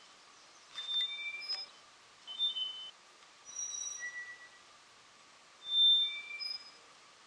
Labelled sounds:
Black-faced Solitaire (Myadestes melanops)
- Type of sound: song
- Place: Santa Elena Reserve, Guanacaste, Costa Rica
- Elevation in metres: 1700
- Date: 2015-02-27 11:00
- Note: Recorded at the Santa Elena Reserve in Costa Rica on a clear day (in the cloud forest)